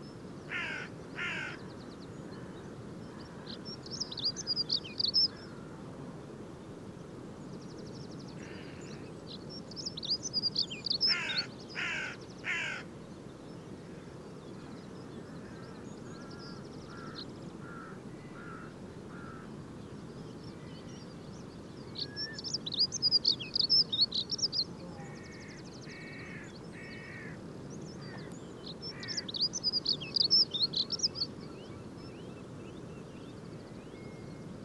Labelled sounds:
Dunnock (Prunella modularis)
- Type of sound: song